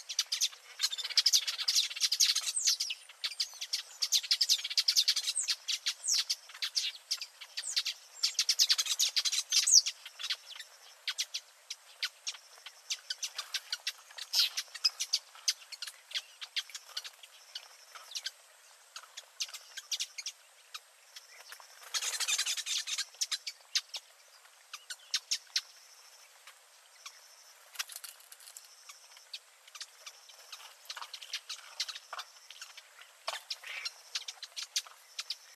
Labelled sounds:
Black-headed Weaver (Ploceus melanocephalus)